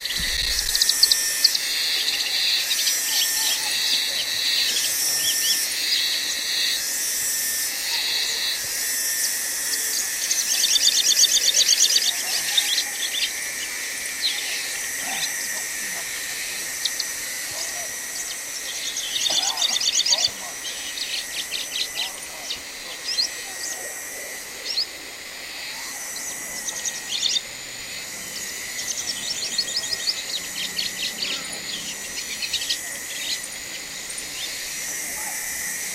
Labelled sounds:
Olive-backed Sunbird (Cinnyris jugularis)
- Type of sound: song, subsong
- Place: Tangkoko Nature Reserve, Sulawesi, Indonesia
- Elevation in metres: 10
- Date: 2013-09-19 16:30